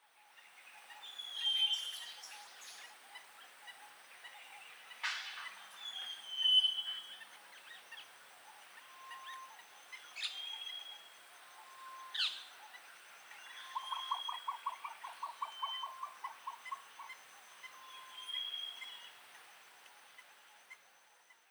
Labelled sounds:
White-crowned Robin-Chat (Cossypha albicapillus)
- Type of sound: call
- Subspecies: albicapillus
- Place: Le Firdou, Kolda, Casamance, Senegal
- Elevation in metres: 10
- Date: 2019-05-15 07:00